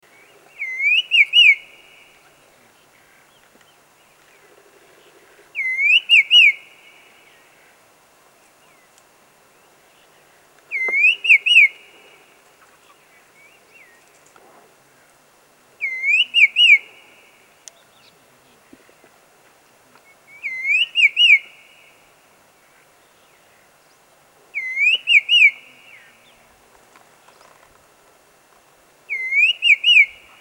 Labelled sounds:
Elliot's Laughingthrush (Trochalopteron elliotii)
- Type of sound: call
- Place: Yushu Zangzuzizhizhou, Qinghai Sheng, China
- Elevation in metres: 3900
- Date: 2005-08-14 12:00
- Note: Calling while moving around in a bush